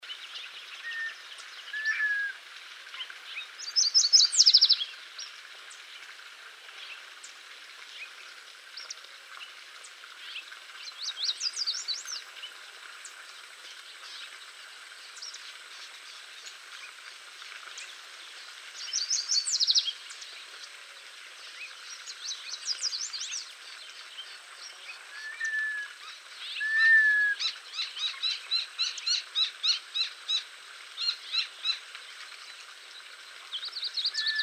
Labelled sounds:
Grey Hawk (Buteo plagiatus)
- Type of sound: subsong
- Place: San Bernardino National Wildlife Refuge, Cochise County, Arizona, United States
- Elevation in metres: 1100
- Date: 2015-05-17 13:26